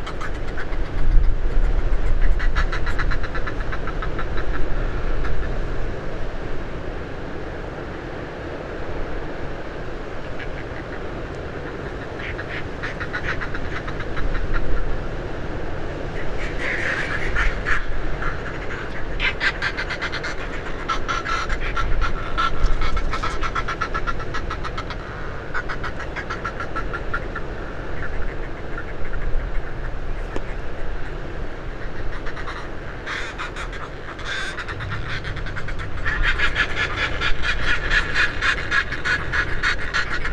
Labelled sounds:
Northern Fulmar (Fulmarus glacialis)
- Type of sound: call